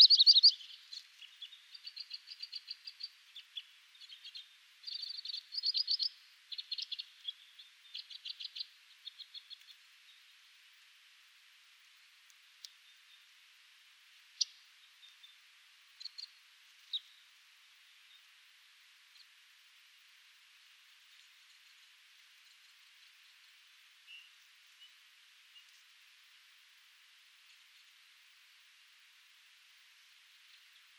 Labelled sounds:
Myrtle Warbler (Setophaga coronata)
- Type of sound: song